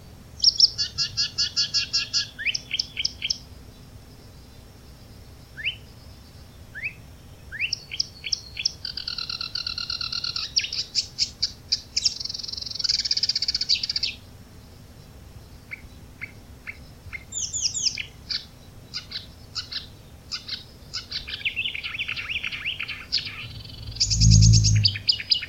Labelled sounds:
Marsh Warbler (Acrocephalus palustris)
- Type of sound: song